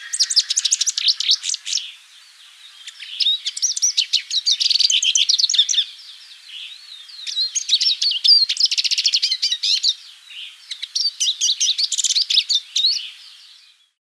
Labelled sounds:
Black-chinned Siskin (Spinus barbatus)
- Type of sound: song